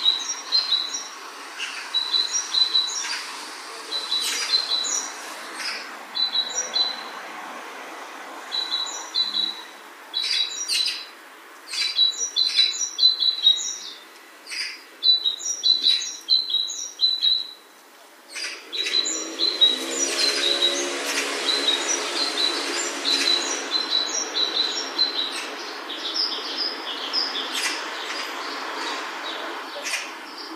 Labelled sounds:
Great Tit (Parus major)
- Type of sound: song